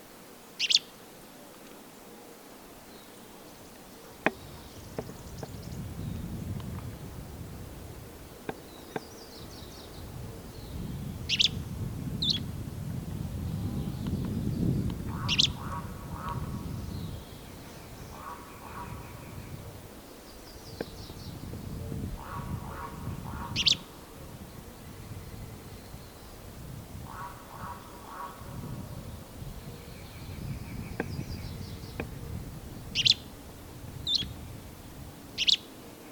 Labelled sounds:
American Grey Flycatcher (Empidonax wrightii)
- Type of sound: song